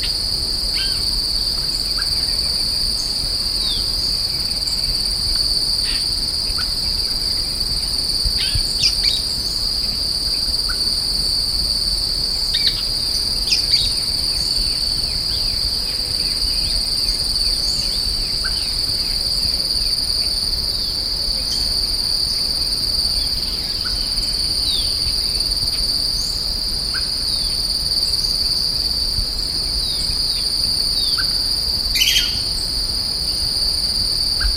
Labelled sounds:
Sooty-fronted Spinetail (Synallaxis frontalis)
- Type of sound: song